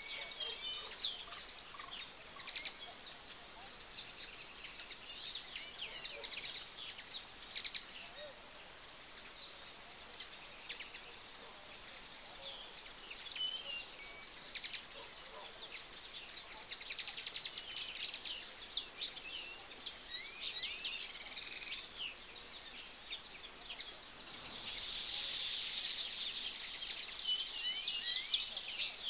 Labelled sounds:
Common Linnet (Linaria cannabina)